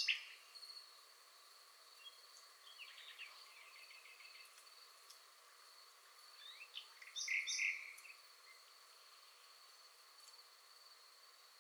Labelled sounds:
Common Nightingale (Luscinia megarhynchos)